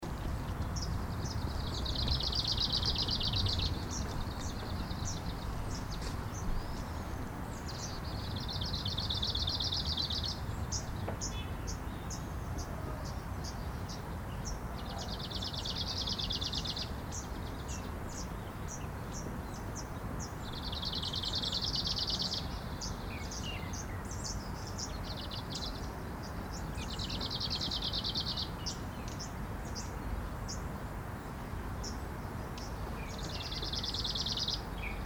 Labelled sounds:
Arctic Warbler (Phylloscopus borealis)
- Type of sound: call, song
- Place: Beijing, Yuanmingyuan Park, China
- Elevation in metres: 50
- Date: 2022-05-24 08:00
- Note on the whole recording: Zoom H5+NTG5